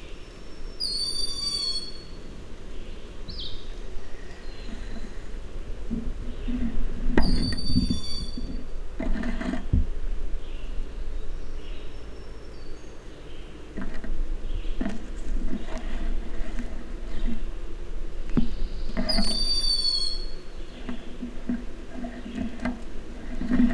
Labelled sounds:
Broad-winged Hawk (Buteo platypterus)